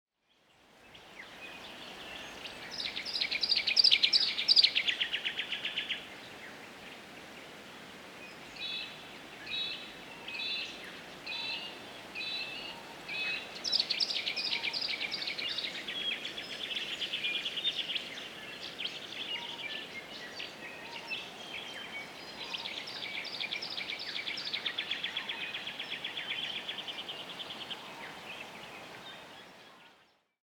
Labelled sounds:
White-winged Triller (Lalage tricolor)
- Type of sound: song
- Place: Murrawombie, Bogan Shire Council, New South Wales, Australia
- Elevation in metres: 160
- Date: 2020-09-01 09:00